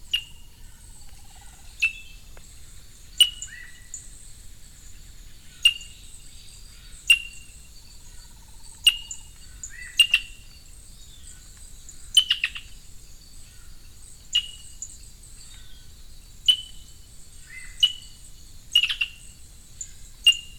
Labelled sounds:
Slaty Bristlefront (Merulaxis ater)
- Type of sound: call